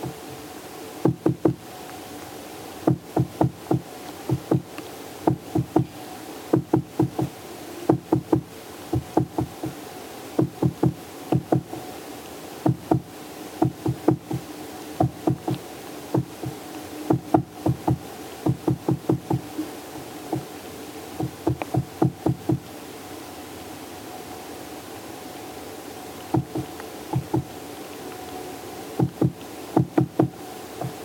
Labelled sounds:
Black Woodpecker (Dryocopus martius)
- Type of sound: drumming